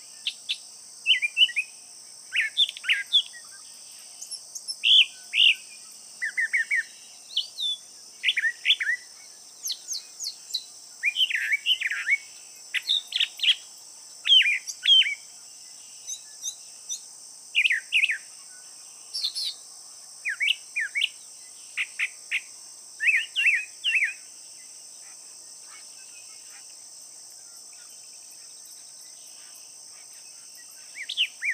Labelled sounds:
Brown Thrasher (Toxostoma rufum)
- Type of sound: song